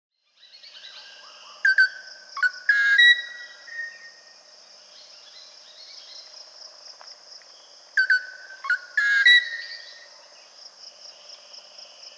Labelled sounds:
Greater Racket-tailed Drongo (Dicrurus paradiseus)
- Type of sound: call, song
- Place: Mount Harriet NP, South Andaman County, Andaman and Nicobar Islands, India
- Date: 2017-04-23 6:00
- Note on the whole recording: Song and interaction calls